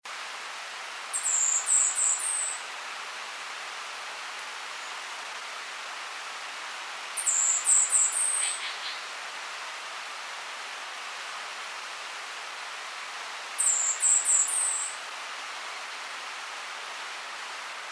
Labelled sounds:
Orange-billed Sparrow (Arremon aurantiirostris)
- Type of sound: song
- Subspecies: spectabilis
- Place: Parque Nacional Podocarpus, sector Rio Bombuscaro, Zamora-Chinchipe, Ecuador
- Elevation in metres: 970
- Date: 2004-01-23 07:30